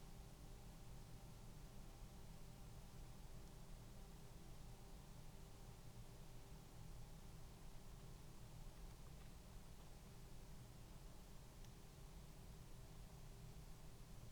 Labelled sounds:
Tawny Owl (Strix aluco)